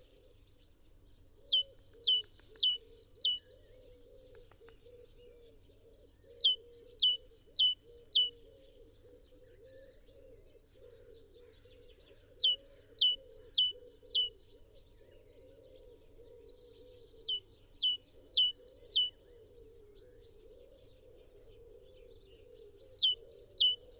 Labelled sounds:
Great Tit (Parus major)
- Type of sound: song